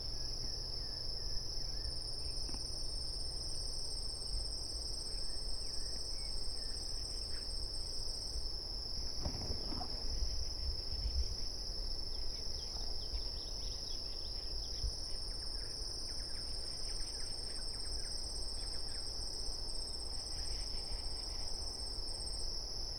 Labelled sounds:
Gilded Sapphire (Hylocharis chrysura)
- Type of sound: song